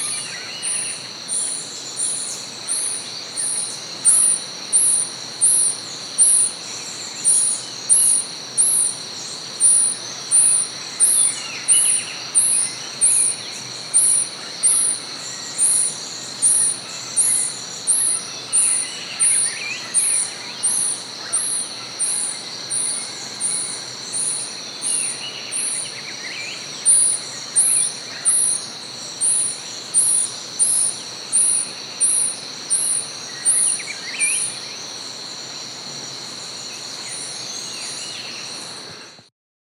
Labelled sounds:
Blue-chinned Sapphire (Chlorestes notata)
- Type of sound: song